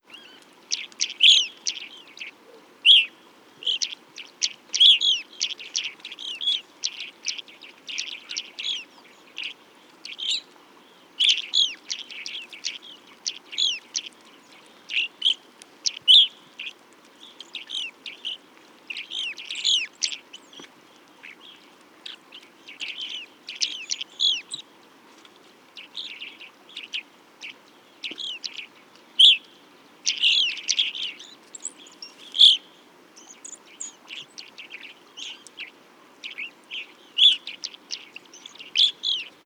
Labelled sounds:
Evening Grosbeak (Hesperiphona vespertina)
- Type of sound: call, flight call, song
- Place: Terra View Dr., Glovertown, Newfoundland and Labrador, Canada
- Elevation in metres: 10
- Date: 2011-01-29 08:43